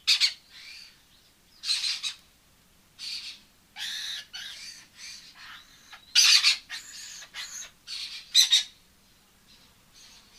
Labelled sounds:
Lesser Kestrel (Falco naumanni)